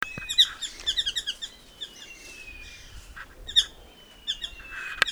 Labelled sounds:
White-throated Laughingthrush (Pterorhinus albogularis)
- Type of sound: call
- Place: Pangot, Uttarakhand, India
- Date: 2011-01-26